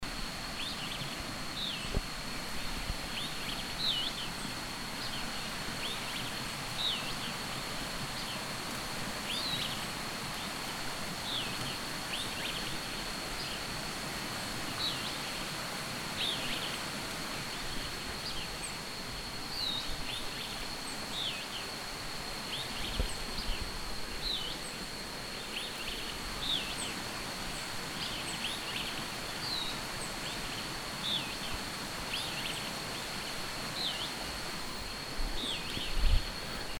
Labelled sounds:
Greenish Elaenia (Myiopagis viridicata)
- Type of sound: song
- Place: Reserva Yasi Yatere (area PP Mocona), El Soberbio, Guarani, Misiones, Argentina
- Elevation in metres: 140
- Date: 2012-12-27 07:00